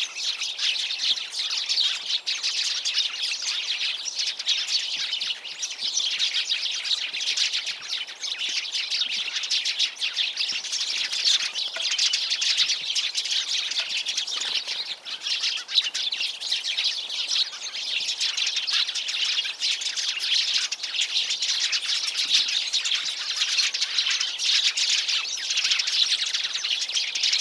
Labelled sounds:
Eurasian Tree Sparrow (Passer montanus)
- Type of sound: call